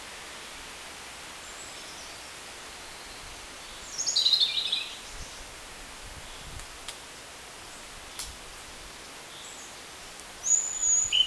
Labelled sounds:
European Robin (Erithacus rubecula)
- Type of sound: song